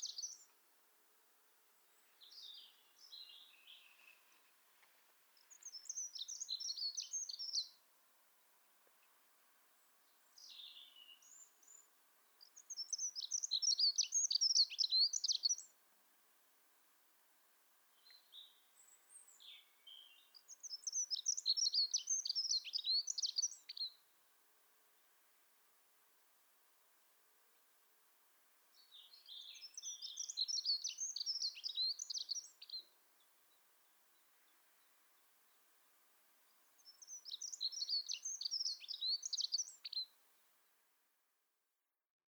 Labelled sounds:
Dunnock (Prunella modularis)
- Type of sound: song